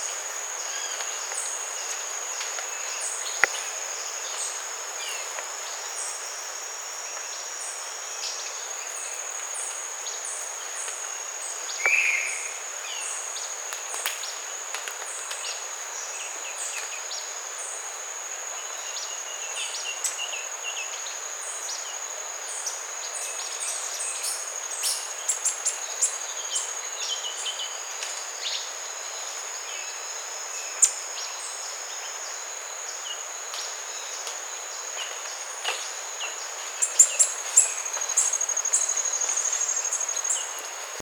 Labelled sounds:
Blue-whiskered Tanager (Tangara johannae)
- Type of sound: call